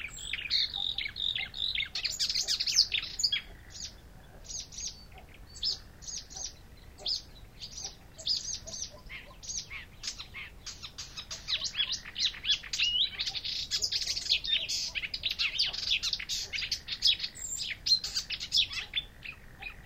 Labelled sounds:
Marsh Warbler (Acrocephalus palustris)
- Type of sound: song